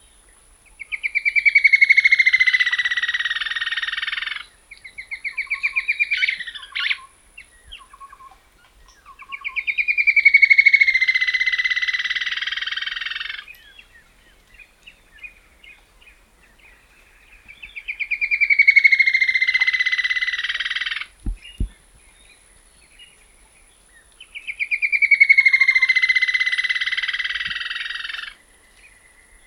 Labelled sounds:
Leaden Antwren (Myrmotherula assimilis)
- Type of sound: song